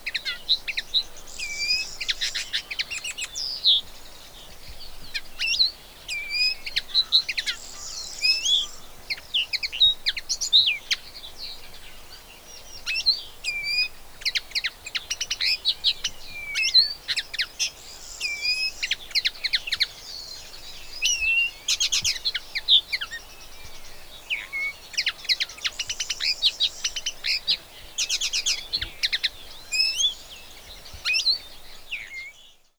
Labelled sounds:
Common Linnet (Linaria cannabina)
- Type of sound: song